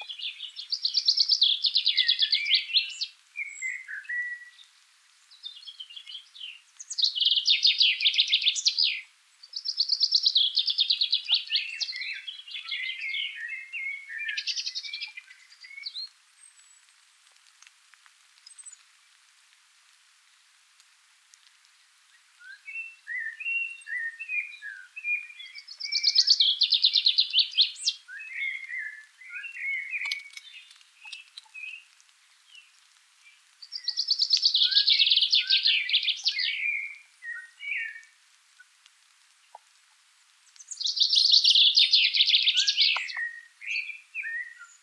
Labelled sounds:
Common Chaffinch (Fringilla coelebs)